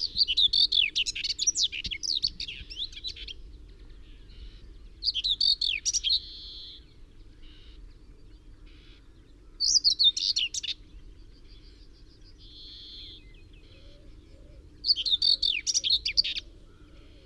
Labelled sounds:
Common Whitethroat (Curruca communis)
- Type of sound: song